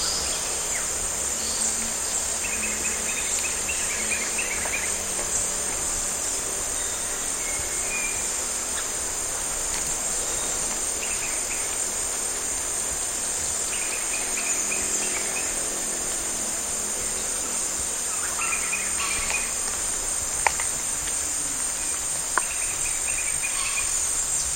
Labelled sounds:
Northern Golden Bulbul (Hypsipetes longirostris)
- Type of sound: song
- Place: Weda, Central Halmahera, North Maluku, Indonesia
- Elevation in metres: 200
- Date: 2013-09-15 10:00